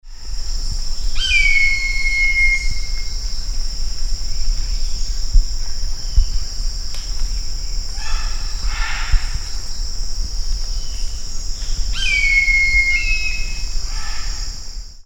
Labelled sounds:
Slate-colored Hawk (Buteogallus schistaceus)
- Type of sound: call?
- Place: Amazon Manu Lodge, Madre de Dios, Peru
- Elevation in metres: 260
- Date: 2008-04-26
- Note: At swamp in terra firme